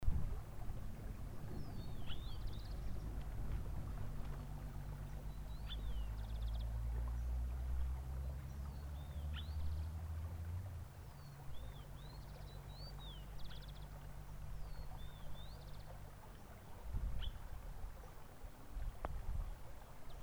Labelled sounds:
Ornate Tinamou (Nothoprocta ornata)
- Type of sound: song
- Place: Lagunillas, Ruta 7, Jujuy, Argentina
- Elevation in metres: 3500
- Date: 2012-02-13